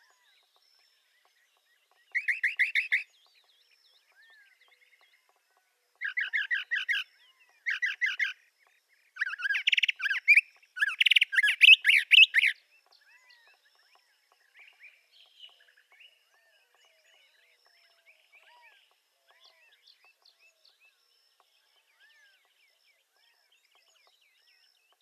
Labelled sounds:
Northern Mockingbird (Mimus polyglottos)
- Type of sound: song